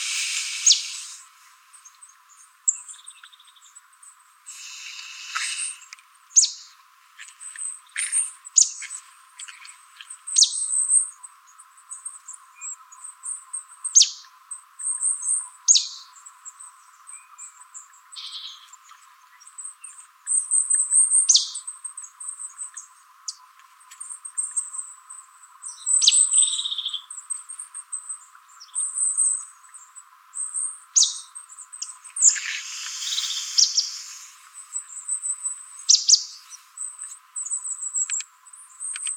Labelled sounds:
Marsh Tit (Poecile palustris)
- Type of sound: alarm call